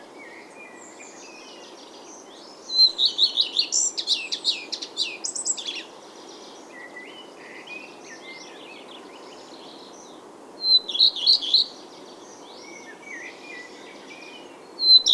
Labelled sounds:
Common Redstart (Phoenicurus phoenicurus)
- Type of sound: song